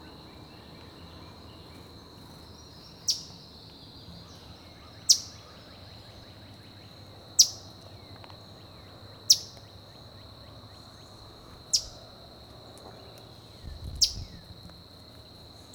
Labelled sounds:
Swainson's Warbler (Limnothlypis swainsonii)
- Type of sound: call, song
- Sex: male
- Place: 4 (near Shongaloo), Webster Parish, Louisiana. Leton quad survey, United States
- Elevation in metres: 50
- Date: 2013-07-03 06:54
- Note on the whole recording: Breeding/ territ. Second of 6 SWWA for day. Along Bayou Dorcheat. Resp to brief playback